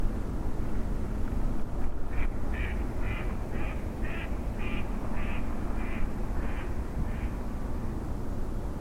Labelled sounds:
Mallard (Anas platyrhynchos)
- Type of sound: nocturnal flight call
- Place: Fléron, Liège, Wallonie, Belgium
- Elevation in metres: 200
- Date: 2022-03-16 23:47